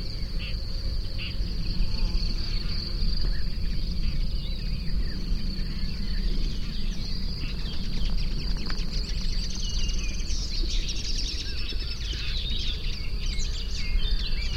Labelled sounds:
Red-backed Shrike (Lanius collurio)
- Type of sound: call